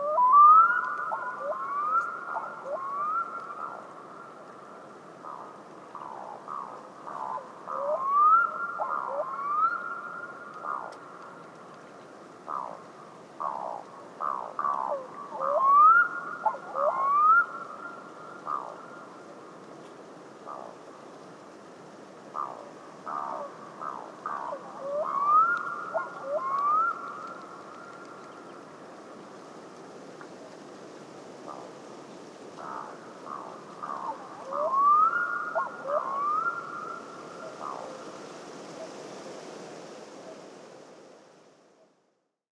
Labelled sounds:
Black-throated Loon (Gavia arctica)
- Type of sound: song